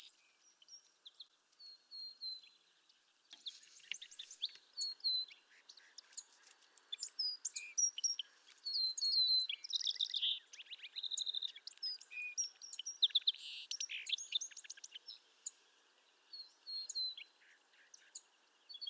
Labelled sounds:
Song Sparrow (Melospiza melodia)
- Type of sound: song
- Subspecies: mexicana
- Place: Parque Estatal Sierra Morelos, Toluca de Lerdo, Toluca, Estado de México, Mexico
- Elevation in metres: 2700
- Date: 2022-02-14 08:00